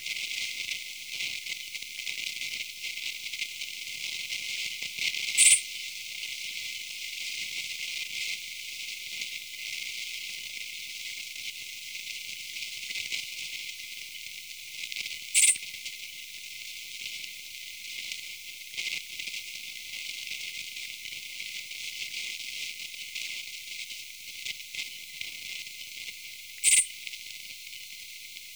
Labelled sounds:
Promeca sumatrana
- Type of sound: calling song
- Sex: male
- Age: adult
- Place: Selangor, Ulu Gombak Field Study Centre, 20 km NW Kuala Lumpur, Malaysia
- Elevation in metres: 260
- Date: 1992-04-03
- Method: studio recording
- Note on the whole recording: Filename: prsu9203.wav; tape no.: S92/2A